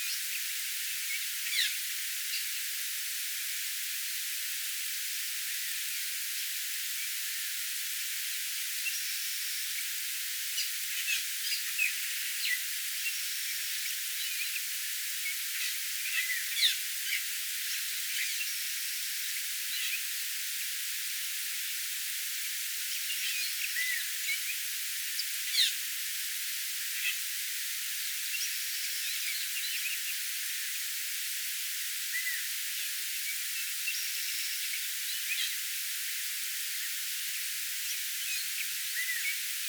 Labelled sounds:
Austral Blackbird (Curaeus curaeus)
- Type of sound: song